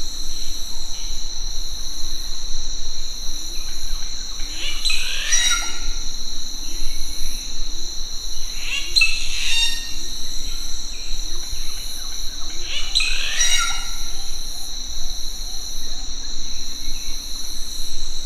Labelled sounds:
Spangled Drongo (Dicrurus bracteatus)
- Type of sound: call